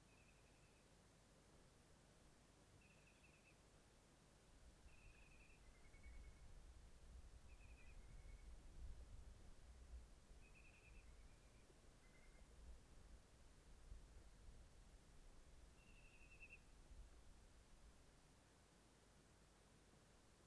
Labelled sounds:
Eurasian Whimbrel (Numenius phaeopus)
- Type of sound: nocturnal flight call